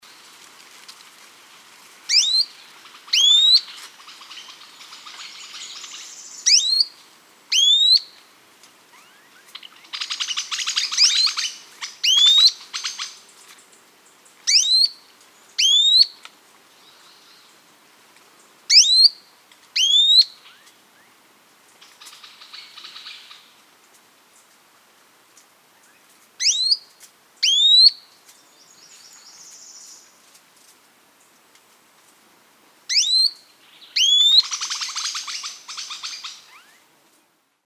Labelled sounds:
Streaked Flycatcher (Myiodynastes maculatus)
- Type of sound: call
- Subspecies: solitarius
- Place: Road to Remanso, Lençóis, Chapada Diamantina, BA, Brazil
- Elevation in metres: 400
- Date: 2001-11-22 09:29
- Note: Humid forest. Chattering calls by at least two birds